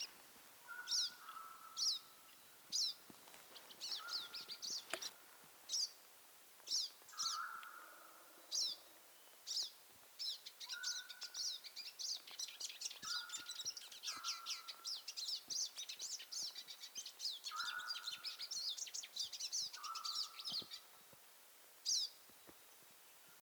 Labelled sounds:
Pine Siskin (Spinus pinus)